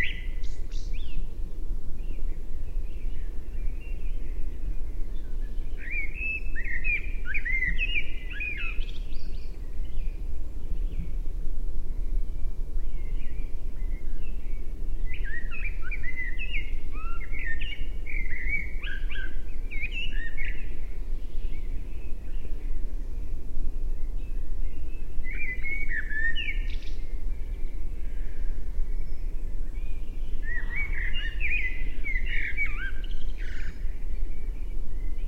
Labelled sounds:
Common Blackbird (Turdus merula)
- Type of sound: song